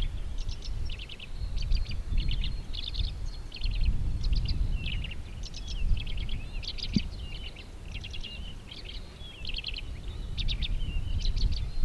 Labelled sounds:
Melodious Lark (Mirafra cheniana)